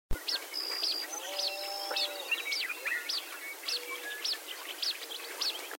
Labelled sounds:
Blue-winged Teal (Spatula discors)
- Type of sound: call
- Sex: male
- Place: Lostwood NWR, ND, United States
- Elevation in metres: 600
- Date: 2007-05-27